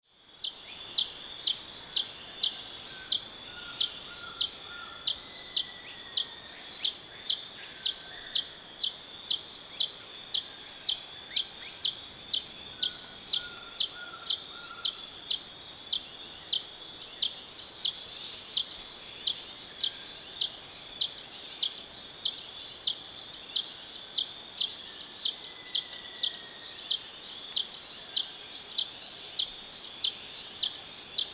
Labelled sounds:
Long-tailed Hermit (Phaethornis superciliosus)
- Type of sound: song
- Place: Mont Itoupé, French Guiana
- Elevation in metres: 650
- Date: 2010-10-03